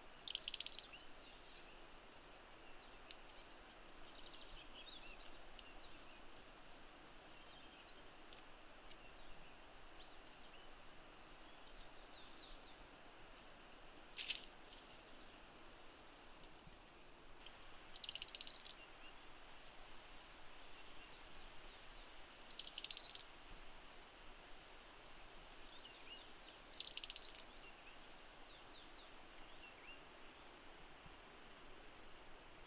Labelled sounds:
Marcapata Spinetail (Cranioleuca marcapatae)
- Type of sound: song